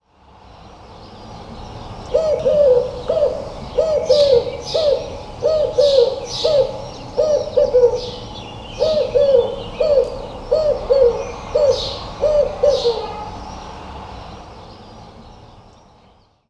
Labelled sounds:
Eurasian Collared Dove (Streptopelia decaocto)
- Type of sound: song
- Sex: male
- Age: adult
- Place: Bocchigliero, Provincia di Cosenza, Calabria, Italy
- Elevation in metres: 850
- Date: 2022-06-05 18:05